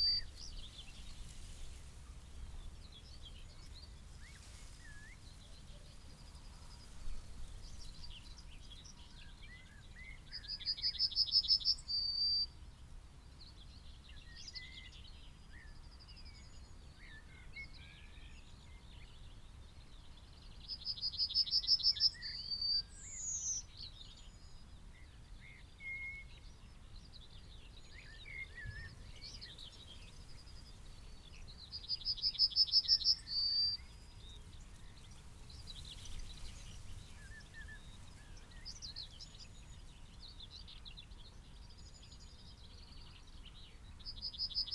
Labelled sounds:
Common Whitethroat (Curruca communis)
- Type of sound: song